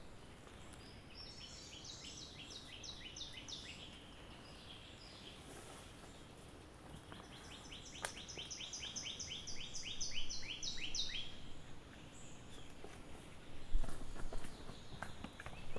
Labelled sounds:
Red-tailed Newtonia (Newtonia fanovanae)
- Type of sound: song
- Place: Andohahela National Park, Anosy, Madagascar
- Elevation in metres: 440
- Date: 2018-10-20 10:20
- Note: Male singing from lower canopy of remnant lowland rainforest patch